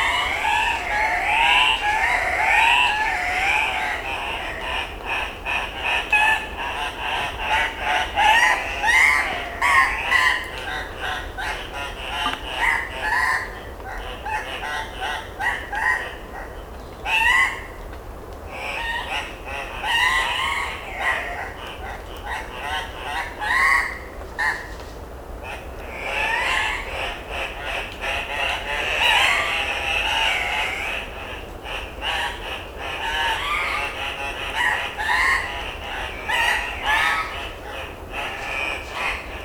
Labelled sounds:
Andean Cock-of-the-rock (Rupicola peruvianus)